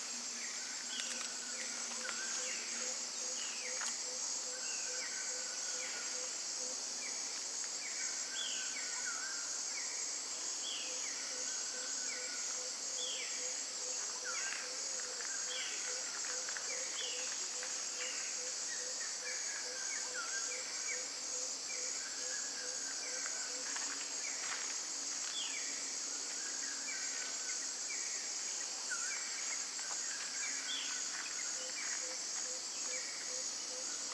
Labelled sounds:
Yellow-footed Honeyguide (Melignomon eisentrauti)
- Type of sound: song
- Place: Bobiri Butterfly Reserve, Ghana
- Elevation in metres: 220
- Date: 2022-03-01 09:00